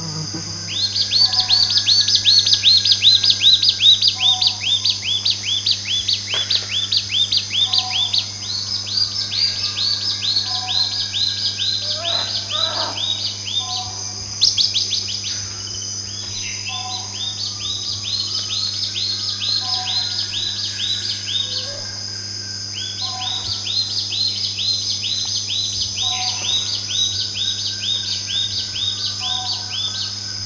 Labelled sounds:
Spot-backed Antbird (Hylophylax naevius)
- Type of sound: call
- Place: Cocha Cashu Biological Station, Manu National Park, Peru
- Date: 2001-10-02
- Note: Perch height 1 m. Distance to mike: 15 m. Response to playback. Bird approached on playback. long series of disyllabic calls. Habitat: Evergreen lowland forest, Terra firme forest. Ref: CC12A422